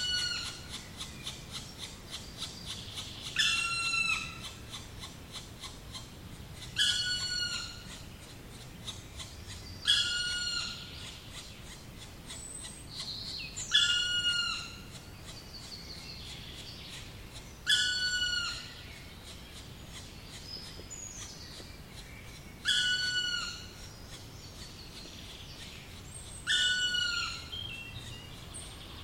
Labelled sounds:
Black Woodpecker (Dryocopus martius)